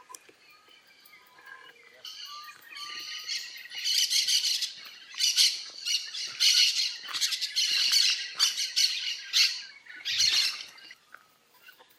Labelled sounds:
Yellow-chevroned Parakeet (Brotogeris chiriri)
- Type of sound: song
- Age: adult
- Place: Condomínio Tucunaré, Sinop-Mato Grosso, Brazil
- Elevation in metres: 320
- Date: 2022-09-17 16:50
- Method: in the hand